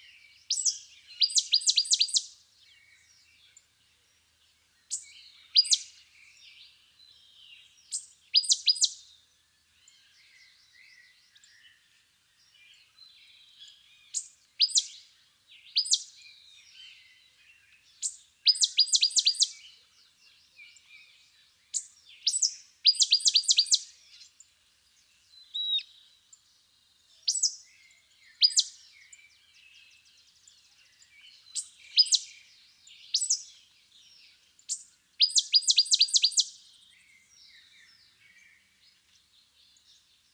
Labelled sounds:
Bridled Sparrow (Peucaea mystacalis)
- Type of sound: song